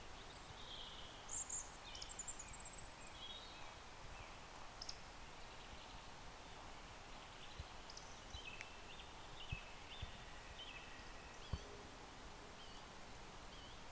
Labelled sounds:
Eurasian Woodcock (Scolopax rusticola)
- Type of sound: song
- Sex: male
- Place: Landford, Wiltshire, England, United Kingdom
- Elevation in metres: 50
- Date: 2022-03-23 18:59